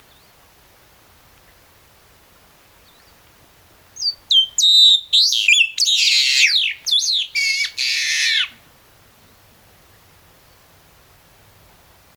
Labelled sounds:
Long-tailed Meadowlark (Leistes loyca)
- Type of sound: song